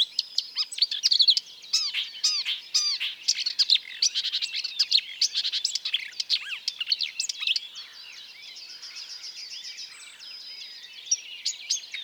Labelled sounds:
Marsh Warbler (Acrocephalus palustris)